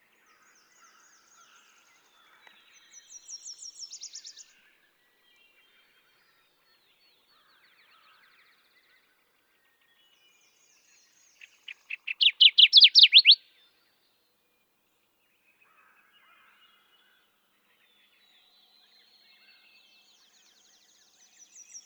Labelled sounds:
Kirtland's Warbler (Setophaga kirtlandii)
- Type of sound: song